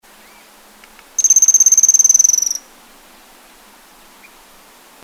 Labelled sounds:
Spotted Piculet (Picumnus pygmaeus)
- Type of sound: canto
- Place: Área 6 - Consultoria Terracal, Guadalupe-PI, Piauí, Brazil
- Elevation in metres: 155
- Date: 2015-03-18 06:45
- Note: remarks:Casal; habitat:Cerrado/Caatinga; recorder:Sony PCM-M10; microphone:Sennheiser ME-066; volume setting:5.; weather:Nublado